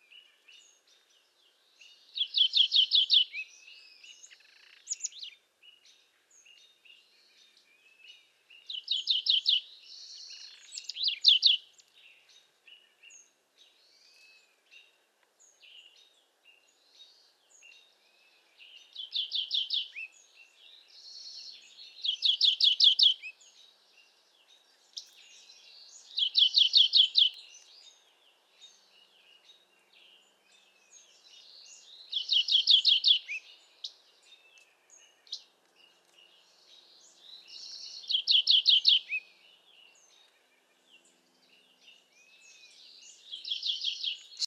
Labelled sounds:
Olive Warbler (Peucedramus taeniatus)
- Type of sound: song